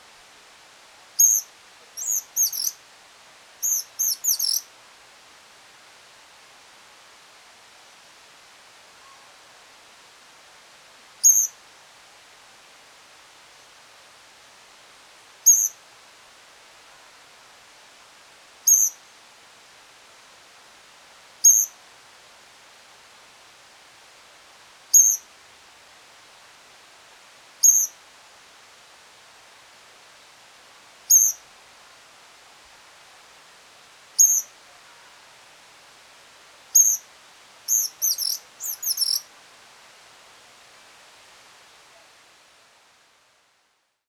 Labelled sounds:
Variegated Flycatcher (Empidonomus varius)